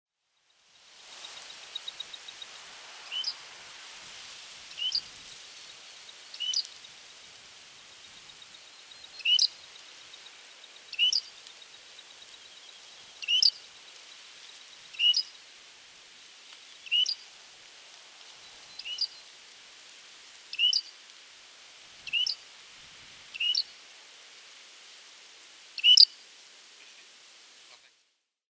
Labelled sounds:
Great Grey Shrike (Lanius excubitor)
- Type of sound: call
- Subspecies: elegans
- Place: Oued Jenna, Western Sahara, Morocco
- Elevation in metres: 279
- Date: 2014-03-05 10:00